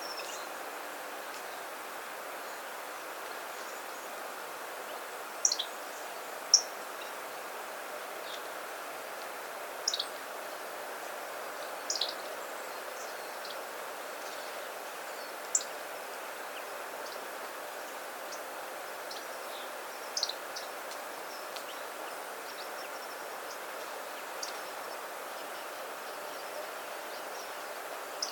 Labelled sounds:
Yellowhammer (Emberiza citrinella)
- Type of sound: call